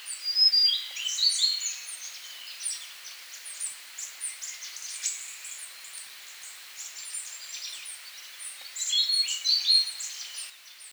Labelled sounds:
Mountain Tailorbird (Phyllergates cucullatus)
- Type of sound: song